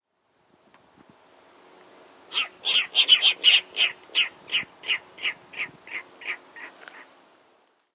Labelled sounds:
Virginia Rail (Rallus limicola)
- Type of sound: call, duet
- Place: Illinois Beach State Park, Lake County, Illinois, United States
- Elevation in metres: 180
- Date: 2020-01-03 09:20
- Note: Quick playback to confirm a report made earlier in the week by another area birder. Wonderful January record for northern Illinois, as some running water keeps this section of cattail marsh open for longer periods of time than most other accessible locations in the area. Pair calling was recorded and another noted in farther in the distance but not on the recording